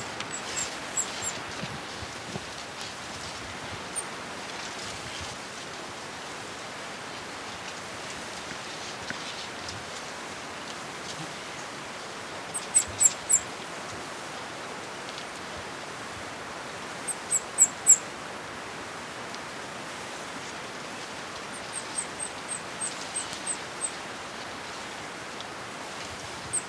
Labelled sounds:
Masked Mountain Tanager (Tephrophilus wetmorei)
- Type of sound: call